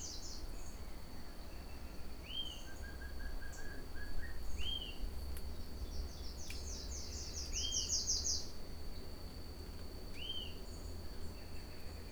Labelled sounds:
Smoke-colored Pewee (Contopus fumigatus)
- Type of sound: song